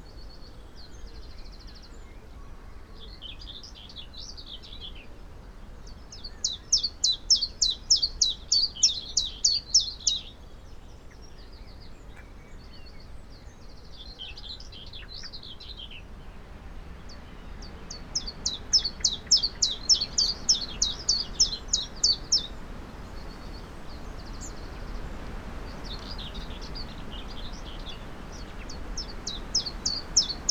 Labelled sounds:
Common Chiffchaff (Phylloscopus collybita)